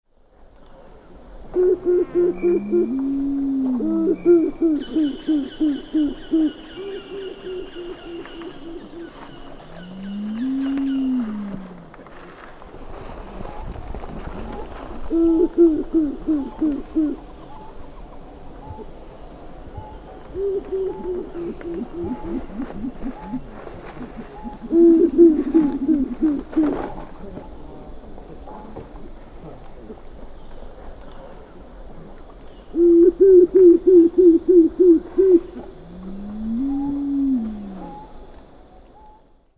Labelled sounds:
Spectacled Imperial Pigeon (Ducula perspicillata)
- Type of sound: song
- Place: Foli, Halmahera, Indonesia
- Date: 2007-10-03